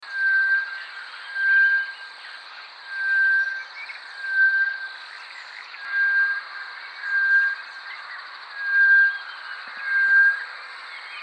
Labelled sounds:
East Coast Boubou (Laniarius sublacteus)
- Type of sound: song
- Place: Amani Mountain Reserve, Tanga, Tanzania
- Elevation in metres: 1100
- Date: 2017-10-16 09:08
- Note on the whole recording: Probably same bird as XC429880, XC429881